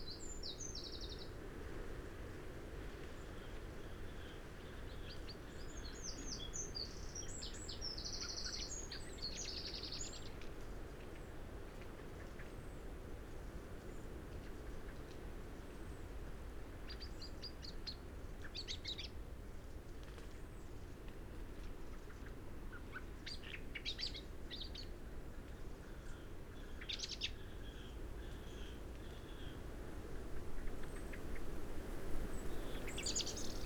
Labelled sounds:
Eurasian Wren (Troglodytes troglodytes)
- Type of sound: song